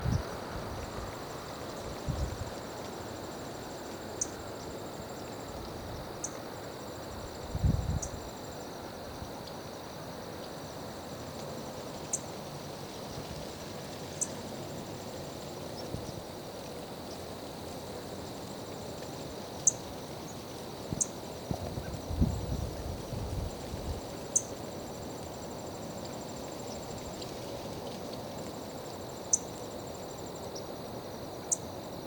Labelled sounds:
Orange-crowned Warbler (Leiothlypis celata)
- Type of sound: call
- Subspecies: celata
- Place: Salisbury Beach State Reserve, Essex County, Massachusetts, United States
- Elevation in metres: 0
- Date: 2015-10-21 12:00